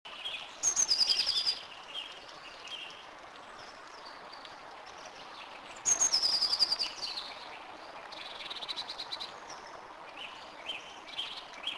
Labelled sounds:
Eurasian Blue Tit (Cyanistes caeruleus)
- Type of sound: call
- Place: St.Ives, Bingley, West Yorkshire, UK, United Kingdom
- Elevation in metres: 185
- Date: 2008-04-25